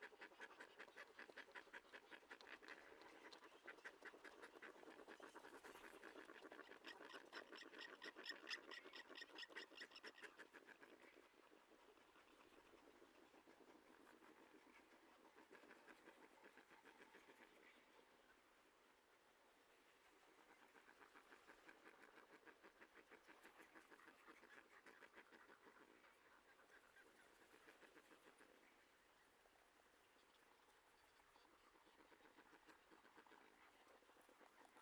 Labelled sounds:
Antarctic Petrel (Thalassoica antarctica)